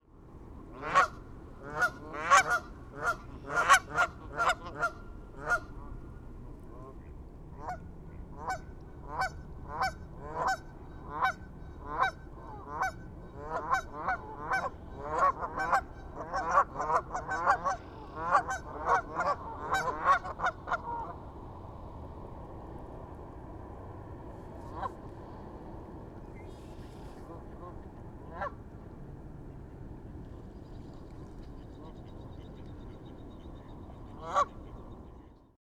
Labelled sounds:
Canada Goose (Branta canadensis)
- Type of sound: call
- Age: adult
- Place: Upper Queen's Park Stratford (near Stratford), Perth County, Ontario, Canada
- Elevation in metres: 360
- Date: 2019-04-03 17:00
- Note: Homemade parabolic using EM172s, on small river